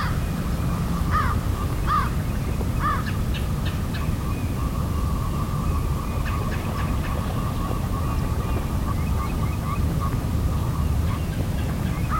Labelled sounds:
Common Merganser (Mergus merganser)
- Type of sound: call